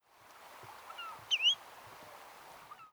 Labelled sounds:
Spotted Redshank (Tringa erythropus)
- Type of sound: flight call
- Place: Toolse, Lääne-Viru maakond, Estonia
- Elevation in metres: 0
- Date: 2022-06-11 10:00